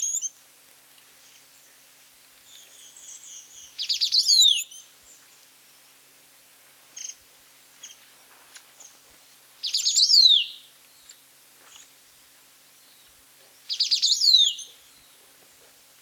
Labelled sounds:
Streaked Laughingthrush (Trochalopteron lineatum)